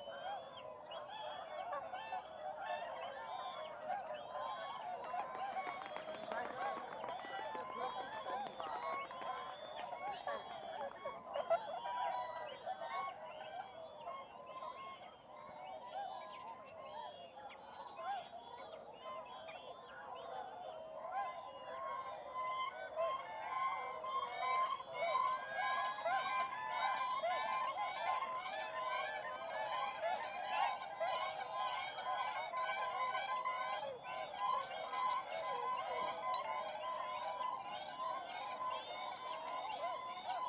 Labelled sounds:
Siberian Crane (Leucogeranus leucogeranus)